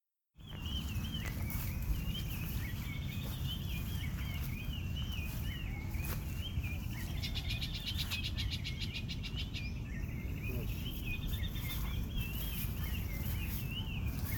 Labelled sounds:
Oriole Warbler (Hypergerus atriceps)
- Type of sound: song
- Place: Freetown, Western Area Urban, Western Area, Sierra Leone
- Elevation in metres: 5
- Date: 2018-08-12 09:30